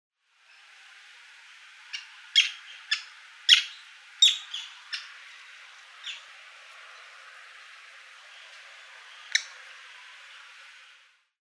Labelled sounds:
Roseate Tern (Sterna dougallii)
- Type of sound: flight call
- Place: Marathon, Monroe, Florida, United States
- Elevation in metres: 0
- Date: 2013-07-04 08:57
- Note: flying between buildings where Roseate and Least Terns hang out and I presume they nest, windy and lots of nearby traffic at this location